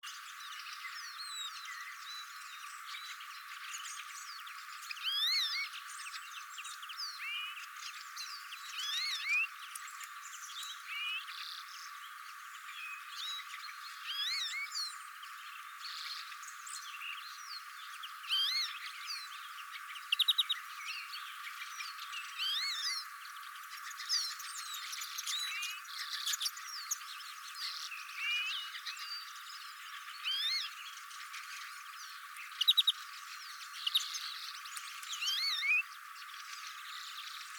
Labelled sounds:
European Greenfinch (Chloris chloris)
- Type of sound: call
- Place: Cheboksary, gorod Cheboksary, Республика Чувашская - Чувашия, Russian Federation
- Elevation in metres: 190
- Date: 2014-04-14 09:00